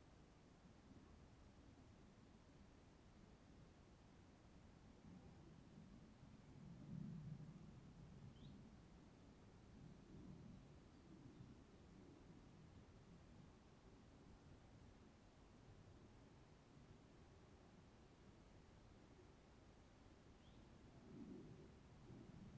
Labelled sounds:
Common Chiffchaff (Phylloscopus collybita)